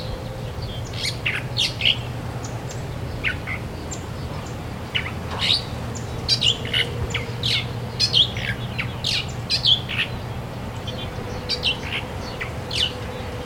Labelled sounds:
San Cristobal Mockingbird (Mimus melanotis)
- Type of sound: song